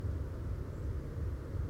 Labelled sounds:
Hawfinch (Coccothraustes coccothraustes)
- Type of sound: nocturnal flight call
- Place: Saint-Junien, Haute-Vienne, Nouvelle-Aquitaine, France
- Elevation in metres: 220
- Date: 2021-10-24 02:26